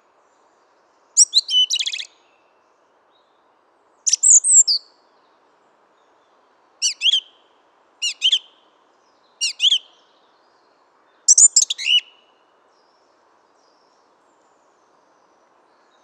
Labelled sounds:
Song Thrush (Turdus philomelos)
- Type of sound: song